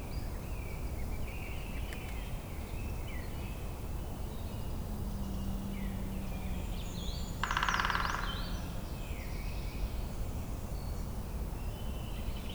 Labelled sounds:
Great Spotted Woodpecker (Dendrocopos major)